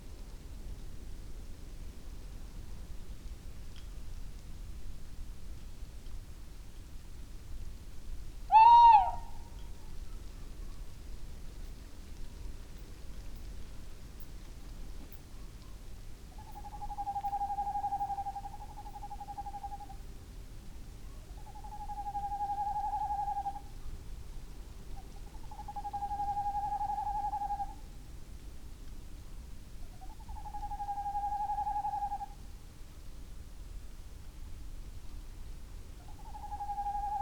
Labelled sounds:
Tawny Owl (Strix aluco)